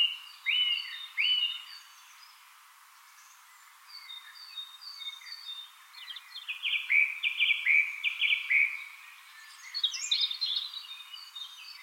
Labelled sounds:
Song Thrush (Turdus philomelos)
- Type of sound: song